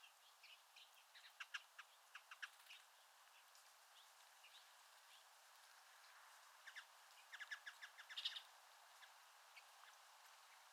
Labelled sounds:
Western Bluebird (Sialia mexicana)
- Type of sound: call